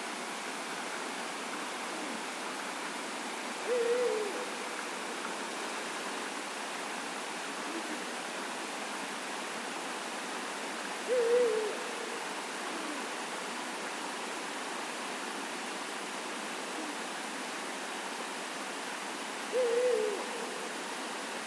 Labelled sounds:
Eurasian Eagle-Owl (Bubo bubo)
- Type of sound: song